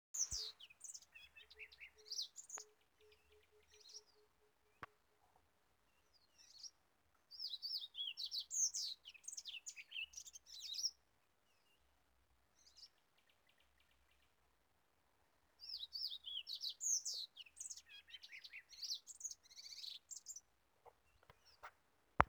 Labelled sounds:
Streaky Seedeater (Crithagra striolata)
- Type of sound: song
- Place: Rongai, Rombo, Kilimanjaro Region, Tanzania
- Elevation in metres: 2000
- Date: 2018-02-11 09:27
- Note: birds calling in tangle vines